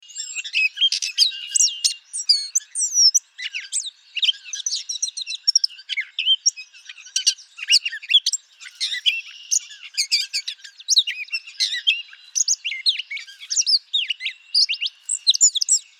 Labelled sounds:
Grey Catbird (Dumetella carolinensis)
- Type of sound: imitation, song
- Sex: male
- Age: adult
- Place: Tawas Point State Park (near East Tawas), Iosco County, Michigan, United States
- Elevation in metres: 180
- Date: 2023-05-18 07:23
- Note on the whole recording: primarily two but up to four birds interacting low in scrub; frenetic at the start, calmer in the middle and onward